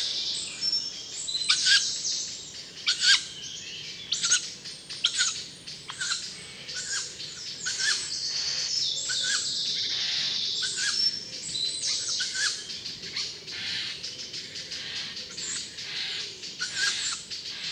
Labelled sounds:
Tawny Owl (Strix aluco)
- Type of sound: begging call